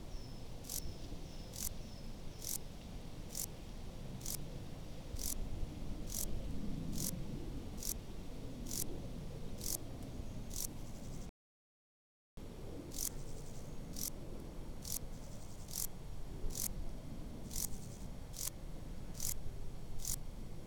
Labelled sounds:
Euchorthippus pulvinatus
- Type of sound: calling song